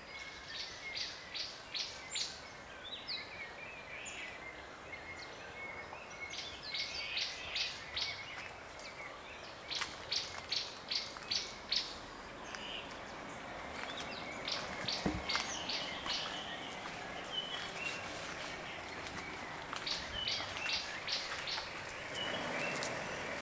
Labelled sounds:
Grey-backed Camaroptera (Camaroptera brevicaudata)
- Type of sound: song